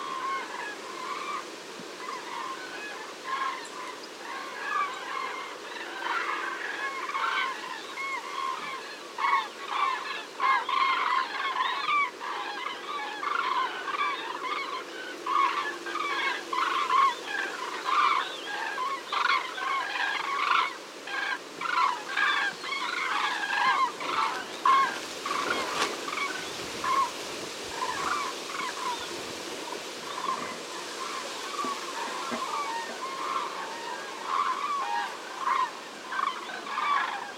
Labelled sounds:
Common Crane (Grus grus)
- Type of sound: call
- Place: Gedser, Marina_lystbaadehavn, Denmark
- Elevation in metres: 3
- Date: 2017-09-25 15:45